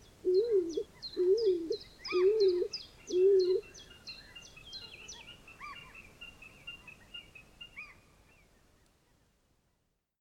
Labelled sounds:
Stock Dove (Columba oenas)
- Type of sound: song